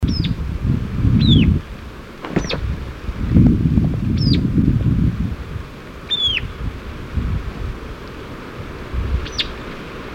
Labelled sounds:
White-capped Tanager (Sericossypha albocristata)
- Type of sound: call, flight call
- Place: Napo: pass of Cord. de los Guacamayos, Ecuador
- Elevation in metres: 2300
- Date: 1991-08-23